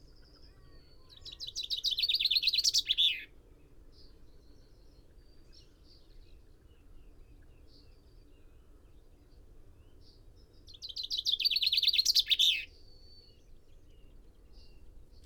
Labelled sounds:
Common Chaffinch (Fringilla coelebs)